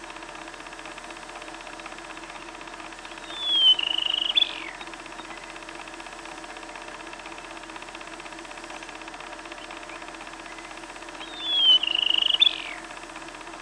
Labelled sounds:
African Rock Pipit (Anthus crenatus)